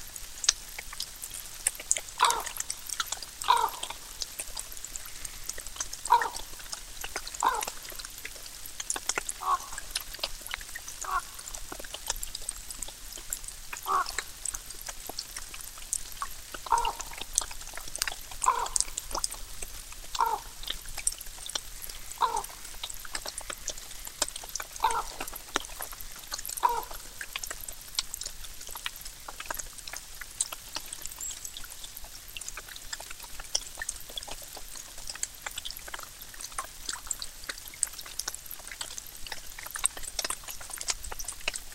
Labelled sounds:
Northern Raven (Corvus corax)
- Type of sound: call